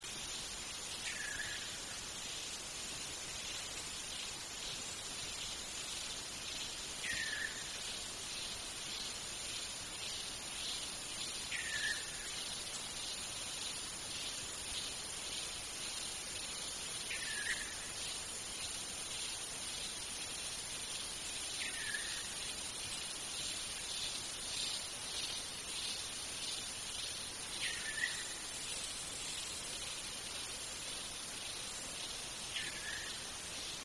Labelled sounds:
Rufous Piha (Lipaugus unirufus)
- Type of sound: call
- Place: El Chorogo, Puerto Armuelles, Chiriquí, Panama
- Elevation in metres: 500
- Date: 2011-03-07 11:40